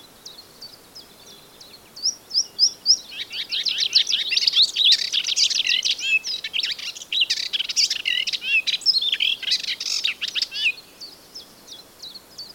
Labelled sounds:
Melodious Warbler (Hippolais polyglotta)
- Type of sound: song